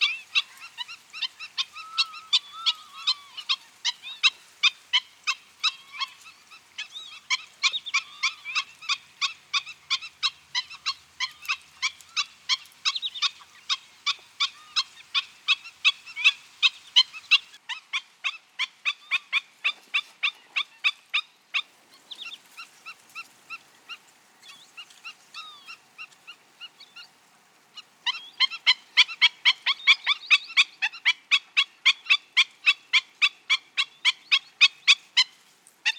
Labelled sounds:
Black-winged Stilt (Himantopus himantopus)
- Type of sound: call